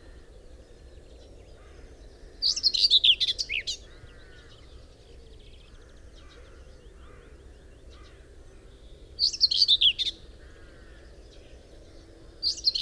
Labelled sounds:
Common Whitethroat (Curruca communis)
- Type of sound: song